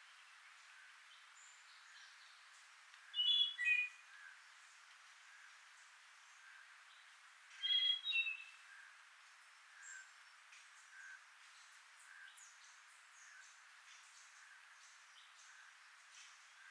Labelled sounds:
Speckled Nightingale-Thrush (Catharus maculatus)
- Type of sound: song